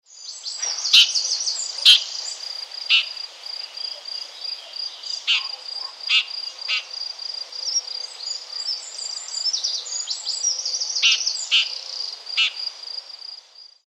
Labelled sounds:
Red-backed Shrike (Lanius collurio)
- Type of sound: call
- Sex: male
- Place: Sisalde, Ames, A Coruña, Galicia, Spain
- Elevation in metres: 30
- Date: 2022-06-11 09:30